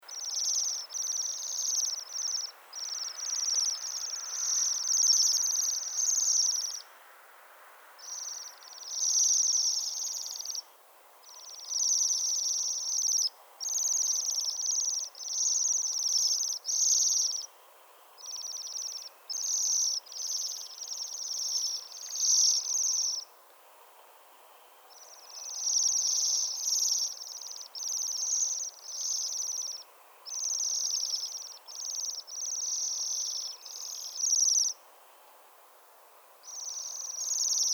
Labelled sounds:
Bohemian Waxwing (Bombycilla garrulus)
- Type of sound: song
- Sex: female, male
- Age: adult
- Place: Stange, Hedmark, Norway
- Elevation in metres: 150
- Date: 2022-02-26 14:00